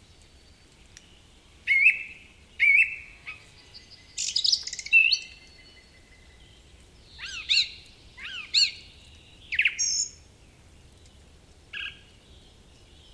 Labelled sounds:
Song Thrush (Turdus philomelos)
- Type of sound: song